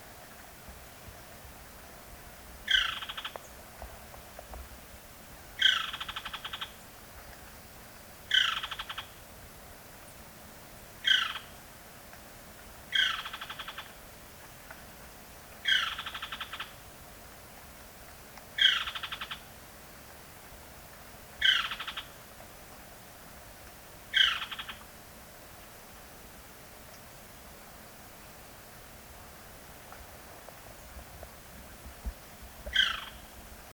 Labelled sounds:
Masked Trogon (Trogon personatus)
- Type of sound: call